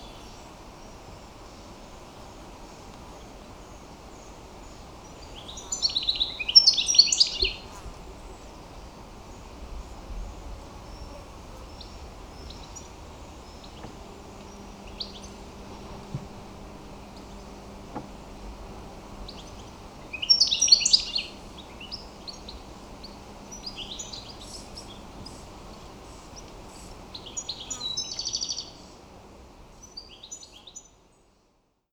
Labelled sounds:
European Goldfinch (Carduelis carduelis)
- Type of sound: song